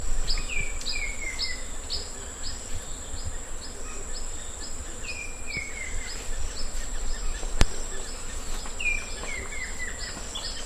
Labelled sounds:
Blue-breasted Kingfisher (Halcyon malimbica)
- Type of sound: song
- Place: Mognoris, Ghana
- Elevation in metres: 120
- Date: 2016-11-19 08:00